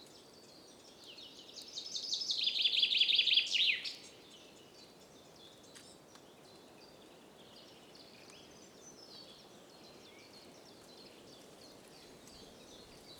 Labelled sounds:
Common Chaffinch (Fringilla coelebs)
- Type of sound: song